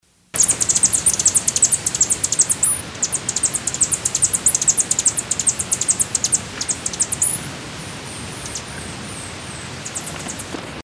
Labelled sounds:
Collared Inca (Coeligena torquata)
- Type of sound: chase calls
- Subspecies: fulgidigula
- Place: Cotopaxi: Costa Azul, Ecuador
- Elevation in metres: 2430
- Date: 1998-10-08 7:55